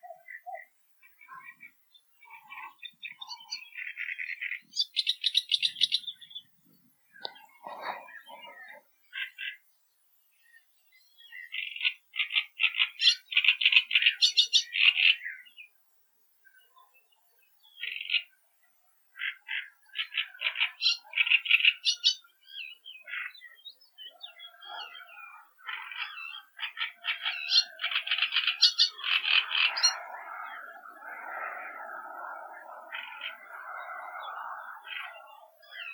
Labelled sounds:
Great Reed Warbler (Acrocephalus arundinaceus)
- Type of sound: song